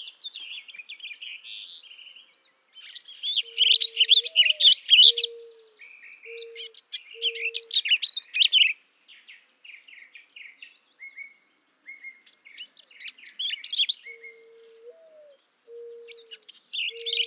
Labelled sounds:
Warbling Vireo (Vireo gilvus)
- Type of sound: song